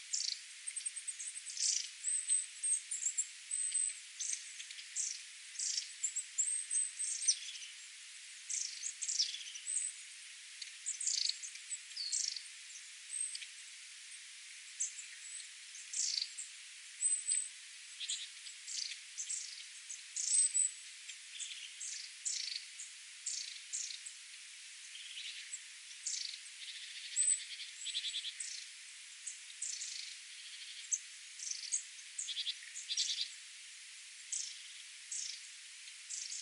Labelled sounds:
Long-tailed Tit (Aegithalos caudatus)